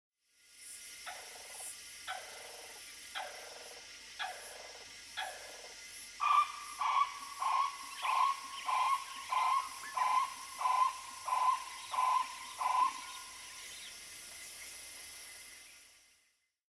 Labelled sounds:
Blue-winged Kookaburra (Dacelo leachii)
- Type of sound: song
- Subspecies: leachii
- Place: Wetherby Rd, Mareeba Shire, Queensland, Australia
- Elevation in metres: 400
- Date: 2020-01-15 10:00